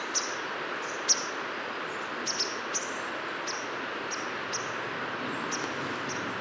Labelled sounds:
Grey Wagtail (Motacilla cinerea)
- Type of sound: call
- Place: Dajia River, Taiwan
- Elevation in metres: 1700
- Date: 2020-01-21 10:00